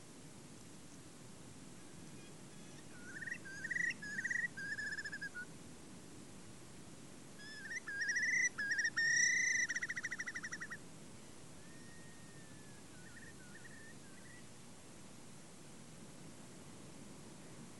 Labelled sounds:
Eurasian Whimbrel (Numenius phaeopus)
- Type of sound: nocturnal flight call, song
- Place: Coddstown, Wexford, County Wexford, Ireland
- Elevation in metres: 0
- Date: 2022-04-27 00:00